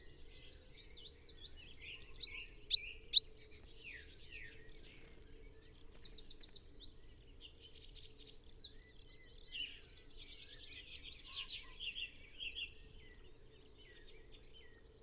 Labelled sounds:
Coal Tit (Periparus ater)
- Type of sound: call
- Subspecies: britannicus
- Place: Ryedale District, (near West Lutton), North Yorkshire, England, United Kingdom
- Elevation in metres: 90
- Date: 2019-04-23 05:22
- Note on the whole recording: Coal tit call ... not filtered ... parabolic ... background noise ... recorded close to nest site